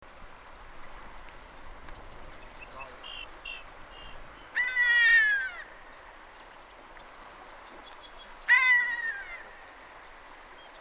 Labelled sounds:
Long-legged Buzzard (Buteo rufinus)
- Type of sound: alarm call
- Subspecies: rufinus
- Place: Bartogai Almaty province, Kazakhstan
- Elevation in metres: 500
- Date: 2008-05-24 10:00
- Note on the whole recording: Close to nest